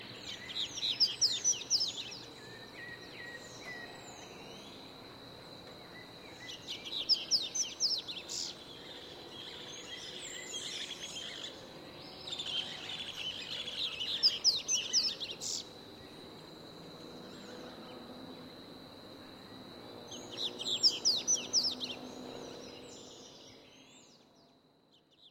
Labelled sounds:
Double-collared Seedeater (Sporophila caerulescens)
- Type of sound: song
- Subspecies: caerulescens
- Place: Selva Iriapu, Puerto Iguazu, Misiones, Argentina
- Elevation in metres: 220
- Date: 2017-10-29 06:30